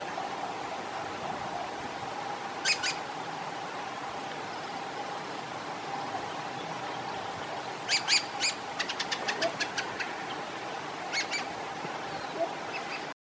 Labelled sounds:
Black-throated Thrush (Turdus atrogularis)
- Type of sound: call
- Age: adult
- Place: Yerevan, Yerevan, Armenia
- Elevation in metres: 1100
- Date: 2020-02-13 08:30